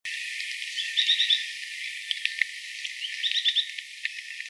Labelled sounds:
Spix's Spinetail (Synallaxis spixi)
- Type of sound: call
- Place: Pindobas IV, Conceicao do Castelo-ES, Espírito Santo, Brazil
- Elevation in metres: 1100
- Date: 2004-09-06 00:00